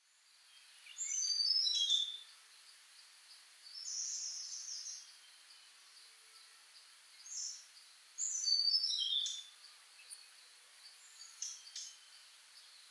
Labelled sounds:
Hainan Blue Flycatcher (Cyornis hainanus)
- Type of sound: song
- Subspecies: hainanus
- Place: Phou Phanang (Tun Wealth), Vientiane Prefecture, Laos
- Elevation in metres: 180
- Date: 2020-10-25 08:00
- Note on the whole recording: Not 100% certain as bird not seen